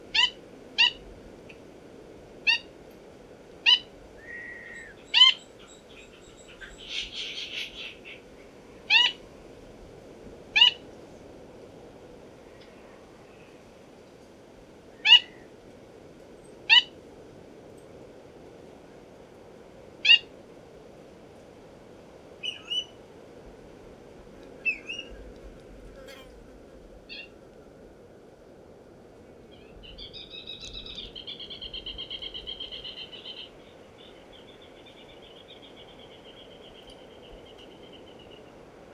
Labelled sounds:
Tuamotu Sandpiper (Prosobonia parvirostris)
- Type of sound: alarm call, song
- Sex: male
- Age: adult
- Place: Tuamotus Islands, The Tuamotu and Gambier Islands, France
- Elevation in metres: 0
- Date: 2021-01-23 11:00
- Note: A nest was probably present in the area